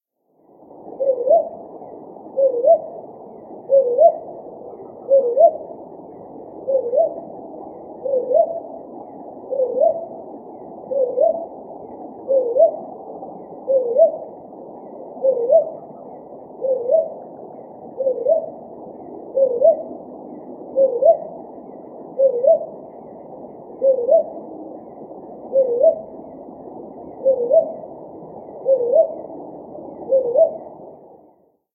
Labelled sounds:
Brown Hawk-Owl (Ninox scutulata)
- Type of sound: song
- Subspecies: borneensis
- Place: Sepilok Jungle Resort, Sepilok, Sabah, Borneo, Malaysia
- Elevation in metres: 20
- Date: 2016-08-30 20:14